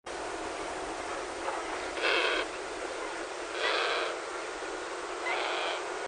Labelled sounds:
Glossy Ibis (Plegadis falcinellus)
- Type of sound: flight call
- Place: brazo del este, sevilla, andalucía, Spain
- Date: 2015-03-20
- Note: Rice plantations mixed with aerials and natural vegetation. Una zona donde se planta arroz mezclada con canales inundados con algo de vegetación natural y zonas valdías